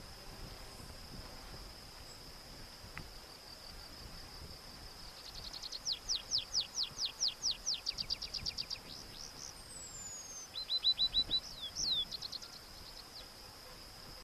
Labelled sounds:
Tree Pipit (Anthus trivialis)
- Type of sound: song